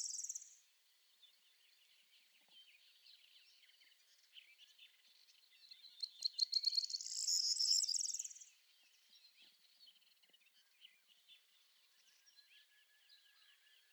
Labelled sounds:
Corn Bunting (Emberiza calandra)
- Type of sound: song